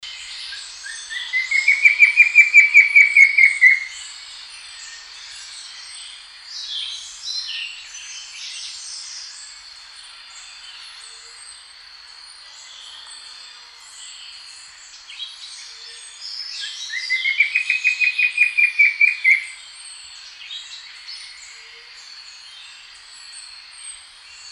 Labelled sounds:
Cocoa Woodcreeper (Xiphorhynchus susurrans)
- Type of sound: song
- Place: El Campano, above Minca, Santa Marta Mountains, Colombia
- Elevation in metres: 1400
- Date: 2019-06-01 05:38